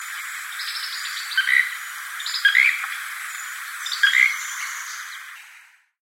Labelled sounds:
Blue-crowned Manakin (Lepidothrix coronata)
- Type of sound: song
- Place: Pipeline road - begin, Panama
- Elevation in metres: 70
- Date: 2009-03-09 09:00